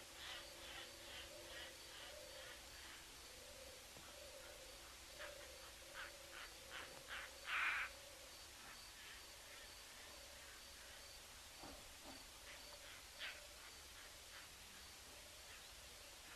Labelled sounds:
European Roller (Coracias garrulus)